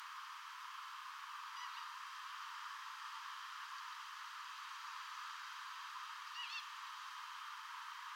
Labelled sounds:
Eurasian Coot (Fulica atra)
- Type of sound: nocturnal flight call
- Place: Arrondissement de Compiègne (near Candor), Oise, Hauts-de-France, France
- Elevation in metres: 70
- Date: 2022-08-07 23:28
- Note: Hello ! My guess is Fulica atra, it seems too short for Vanellus vanellus. Can someone confirm ? Nocmig : enregistreur Zoom H5, micros omnidirectionnels (stéréo), high pass filter 1000 Hz Habitat : village, openfields, boisements